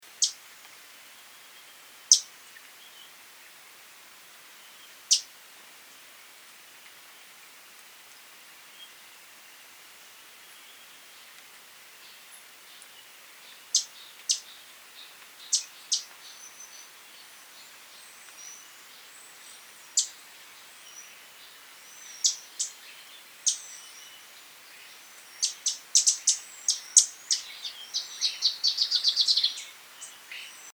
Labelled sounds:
Black-crested Warbler (Myiothlypis nigrocristata)
- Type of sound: call, song
- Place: Tapichalaca NR, Zamora Chinchipe, Ecuador
- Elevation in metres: 2600
- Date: 2018-03-31